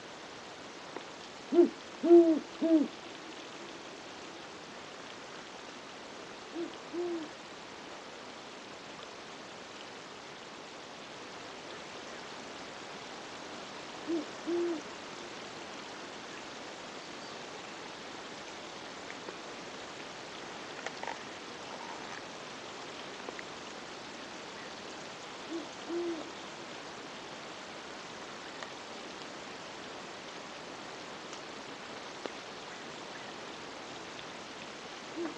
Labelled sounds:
Great Horned Owl (Bubo virginianus)
- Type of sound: song
- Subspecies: nigrescens
- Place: Papallacta Pass, Napo, Ecuador
- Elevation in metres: 3800
- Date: 2011-03-02 16:00
- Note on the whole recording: A second bird in the background with a two-note call